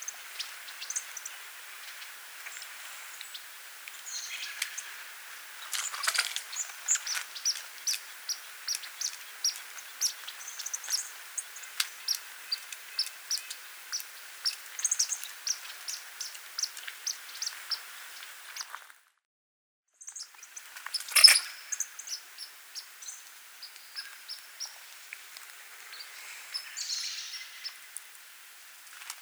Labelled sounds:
Dark-eyed Junco (Junco hyemalis)